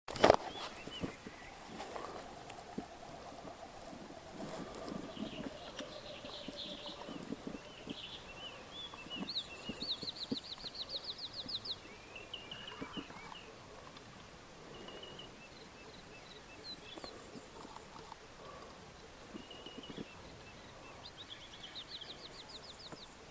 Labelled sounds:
Forest Rock Thrush (Monticola sharpei)
- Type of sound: song
- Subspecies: bensoni
- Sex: male
- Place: Jardin du Roy, Ranohira, Ihosy, Fianarantsoa, Madagascar
- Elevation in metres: 800
- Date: 2013-11-16 05:30
- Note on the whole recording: Singing atop one of the chalets then song flighting, and quite different to Forest Rock-thrush; I can't believe the lumping is correct, habitat is also different and they look paler to me